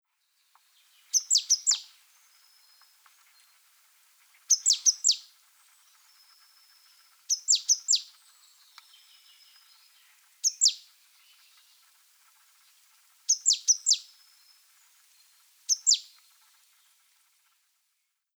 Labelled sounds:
Great Tit (Parus major)
- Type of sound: call
- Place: Naturpark Stromberg-Heuchelberg, Baden-Württemberg, Germany
- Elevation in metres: 360
- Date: 2015-03-11